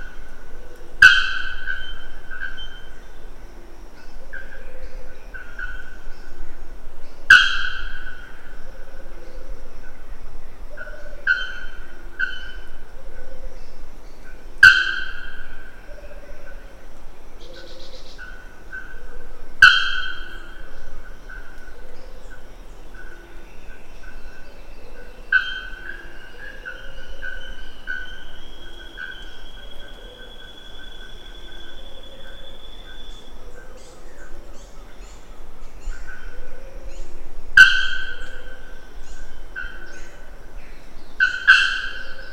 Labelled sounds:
Bare-throated Bellbird (Procnias nudicollis)
- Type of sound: song